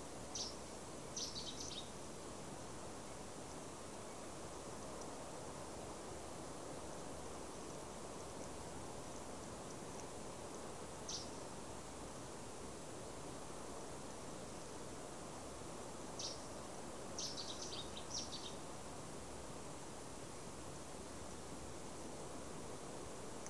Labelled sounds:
Cetti's Warbler (Cettia cetti)
- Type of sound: song